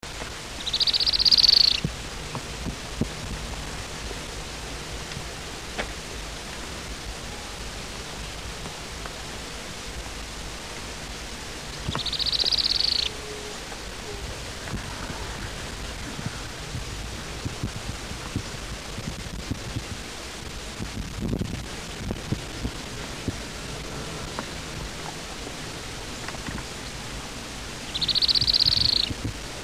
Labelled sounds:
Puna Canastero (Asthenes sclateri)
- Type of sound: song
- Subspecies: cuchacanchae
- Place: Chuquisaca: N. of Tarabuco, Bolivia
- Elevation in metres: 3350
- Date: 1995-03-09